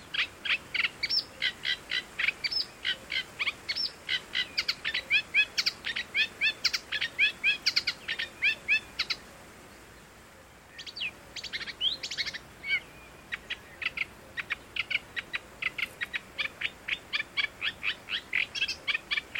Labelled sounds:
Eurasian Reed Warbler (Acrocephalus scirpaceus)
- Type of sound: song